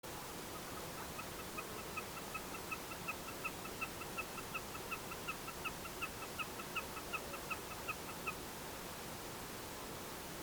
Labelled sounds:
Common Snipe (Gallinago gallinago)
- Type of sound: call
- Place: Momskiy Natsional'nyy Ulus, Sakha Republic, Russian Federation
- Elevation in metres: 500
- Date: 2021-06-12 15:30